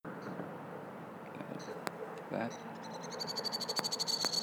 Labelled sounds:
White-throated Swift (Aeronautes saxatalis)
- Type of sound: call, song
- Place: Garberville, Humboldt County, California, United States
- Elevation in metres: 140
- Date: 2015-03-31 15:41
- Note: Bird was in a cavity in an elevated roadway. This recording is a small portion of a longer cut. This recording showcases two call types. A single scratchy note in this instance repeated 3 times before it launches into a typical descending song. I cut short this recording the because of a major cell phone feedback. The song continued as normal